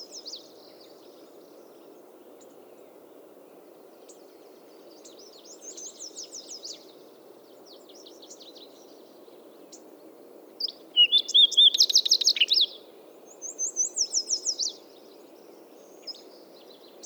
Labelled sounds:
Thick-billed Fox Sparrow (Passerella megarhyncha)
- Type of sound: song